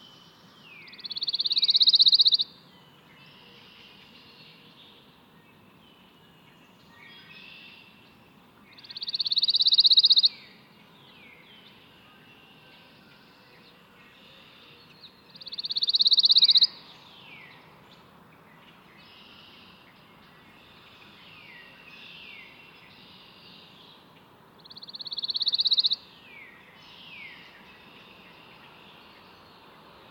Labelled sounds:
Pine Warbler (Setophaga pinus)
- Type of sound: song